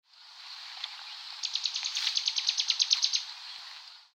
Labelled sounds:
Carruthers's Cisticola (Cisticola carruthersi)
- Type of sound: song
- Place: Dunga, Kisumu, Kenya
- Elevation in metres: 1100
- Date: 2017-12-02 18:00